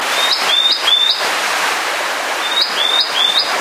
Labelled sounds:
Vanikoro Flycatcher (Myiagra vanikorensis)
- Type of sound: call
- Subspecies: rufiventris
- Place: Lavena Coastal Walk, Taveuni, Fiji
- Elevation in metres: 2
- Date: 2011-01-05 09:13
- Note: recorded right on coast with wind noise